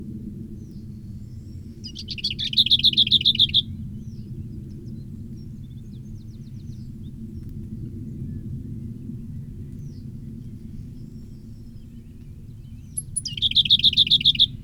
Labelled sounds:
Lesser Whitethroat (Curruca curruca)
- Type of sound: song
- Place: Ryedale District (near Helperthorpe), North Yorkshire, England, United Kingdom
- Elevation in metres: 80
- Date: 2018-05-31 05:55